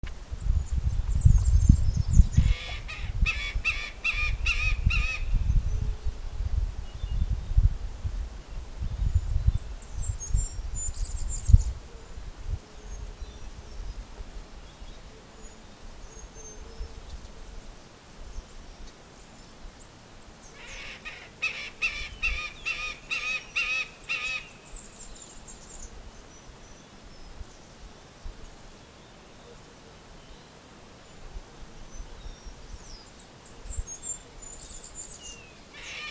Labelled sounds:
White-tailed Hawk (Geranoaetus albicaudatus)
- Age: adult
- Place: Abejorral, Antioquia, Colombia
- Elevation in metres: 2500
- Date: 2020-10-23 06:50